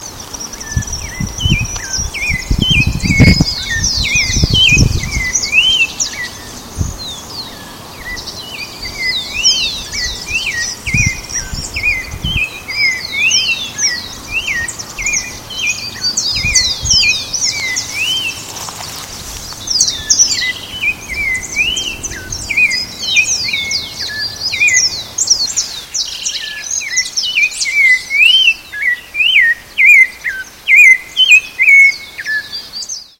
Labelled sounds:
Rufous-bellied Thrush (Turdus rufiventris)
- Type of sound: song
- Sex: male
- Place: Laguna del Diario, Maldonado, Uruguay
- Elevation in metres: 5
- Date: 2013-12-24 10:00
- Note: Male perched on a fence and singing